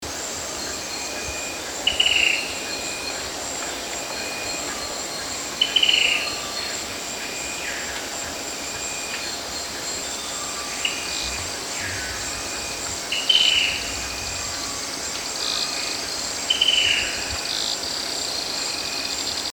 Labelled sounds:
Snethlage's Tody-Tyrant (Hemitriccus minor)
- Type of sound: song
- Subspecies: pallens
- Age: adult
- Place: Tupana lodge, Amazonas, Brazil
- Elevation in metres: 40
- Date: 2020-08-16 07:00